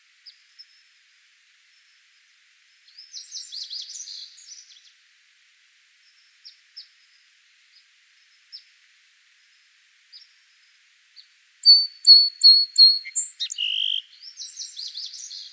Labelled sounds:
Song Sparrow (Melospiza melodia)
- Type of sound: song